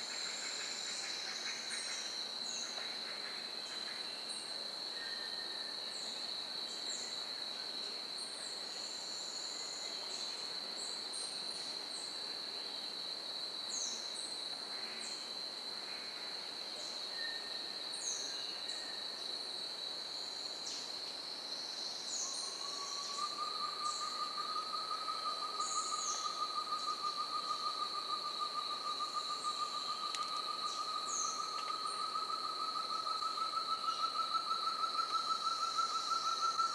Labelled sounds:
Schwartz's Antthrush (Chamaeza turdina)
- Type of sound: song